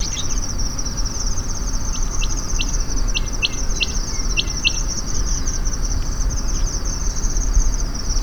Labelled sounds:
Harlequin Quail (Coturnix delegorguei)
- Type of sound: song
- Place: Antisiranana, Diana, Antsiranana Province, Madagascar
- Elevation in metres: 10
- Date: 2021-03-09 07:05